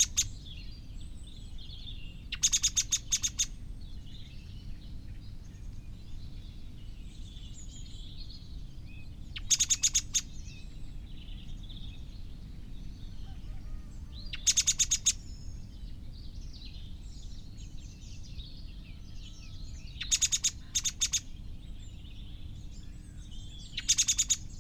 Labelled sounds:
Common Blackbird (Turdus merula)